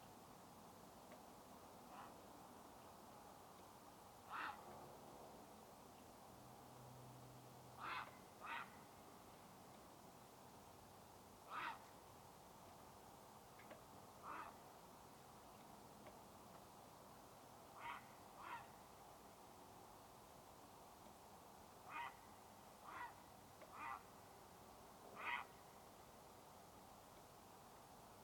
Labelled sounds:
Grey Heron (Ardea cinerea)
- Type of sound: nocturnal flight call